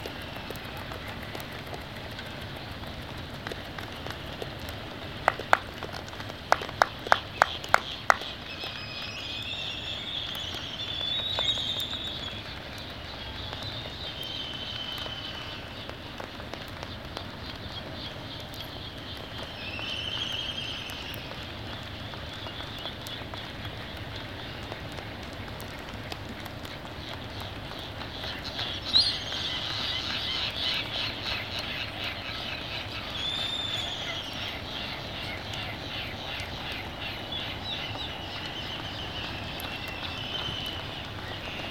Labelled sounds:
Laysan Albatross (Phoebastria immutabilis)